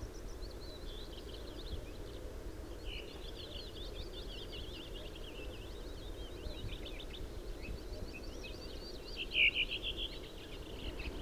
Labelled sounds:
Redwing (Turdus iliacus)
- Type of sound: song